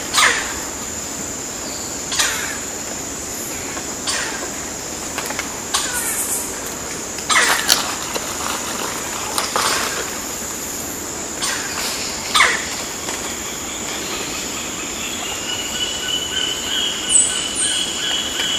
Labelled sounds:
Red-necked Woodpecker (Campephilus rubricollis)